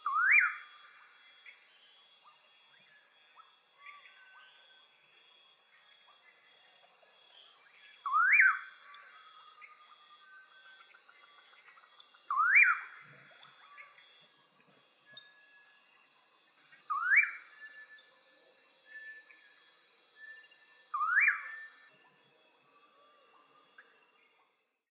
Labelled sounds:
Pauraque (Nyctidromus albicollis)